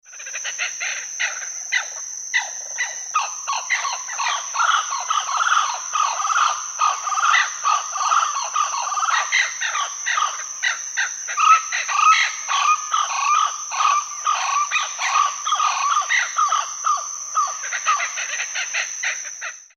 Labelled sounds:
Blue-winged Kookaburra (Dacelo leachii)
- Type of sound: duet, song
- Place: East Baines River, Gregory NP, NT, Australia
- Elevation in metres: 112
- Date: 1993-08-27 19:22